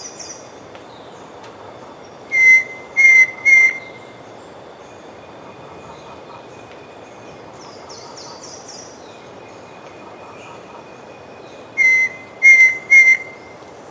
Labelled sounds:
White-bellied Antpitta (Grallaria hypoleuca)